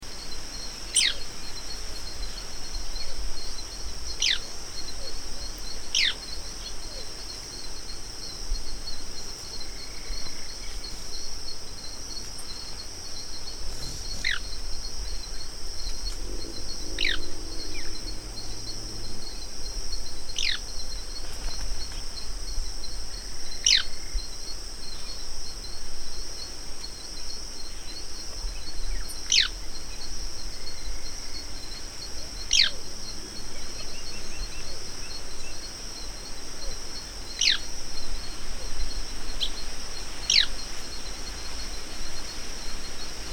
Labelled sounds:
White-bearded Manakin (Manacus manacus)
- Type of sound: call
- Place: Reserva Ecológica de Guapi Açu (REGUA), RJ, Brazil
- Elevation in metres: 30
- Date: 2014-08-04 16:45